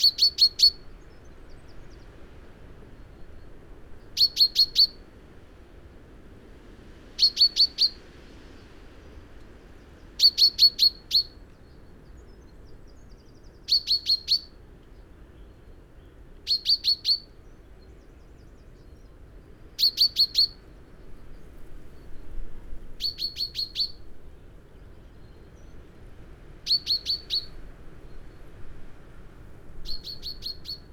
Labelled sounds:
Common Chaffinch (Fringilla coelebs)
- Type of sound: call